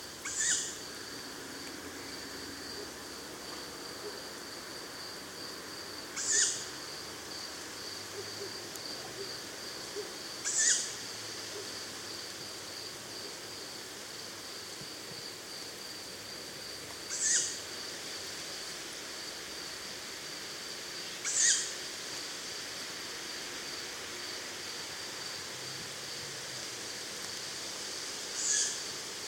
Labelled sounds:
Tawny Owl (Strix aluco)
- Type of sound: begging call
- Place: Raizeux, Yvelines, Île-de-France, France
- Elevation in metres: 120
- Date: 2020-06-25 00:00